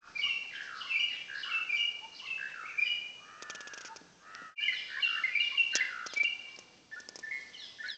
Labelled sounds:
Greater Racket-tailed Drongo (Dicrurus paradiseus)
- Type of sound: alarm call, flight call
- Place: Mumbai, Mumbai Suburban, Maharashtra, India
- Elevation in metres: 60
- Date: 2016-02-14 17:30